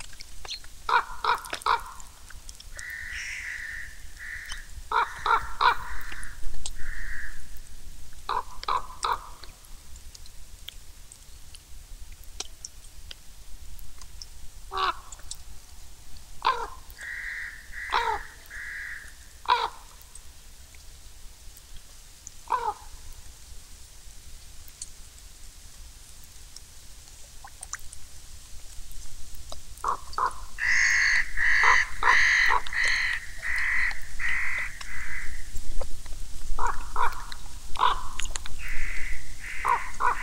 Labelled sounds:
Northern Raven (Corvus corax)
- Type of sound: call